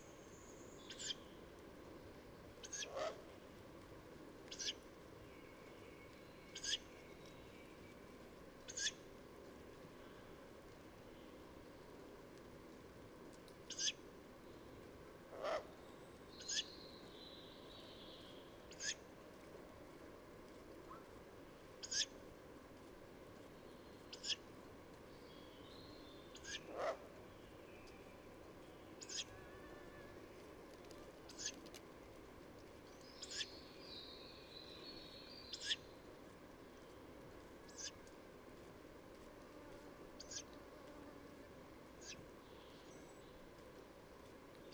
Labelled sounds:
Ural Owl (Strix uralensis)